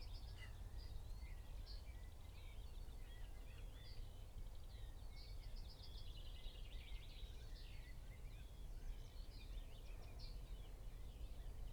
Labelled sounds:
Willow Warbler (Phylloscopus trochilus)
- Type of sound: song